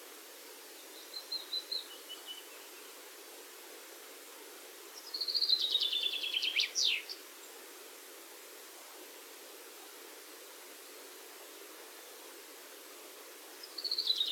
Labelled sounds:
Common Chaffinch (Fringilla coelebs)
- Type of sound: song